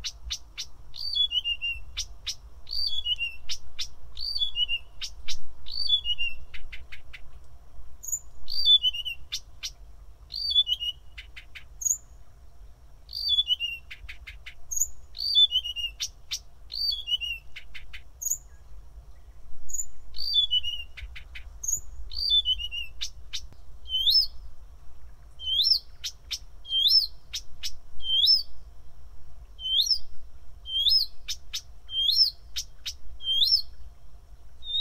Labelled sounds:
Blyth's Reed Warbler (Acrocephalus dumetorum)